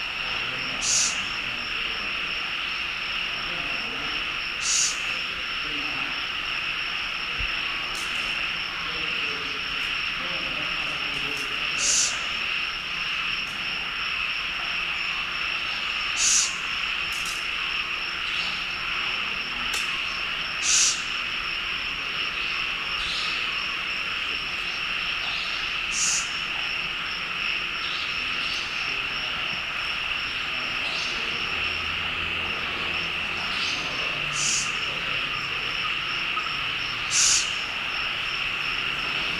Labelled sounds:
Collared Scops Owl (Otus lettia)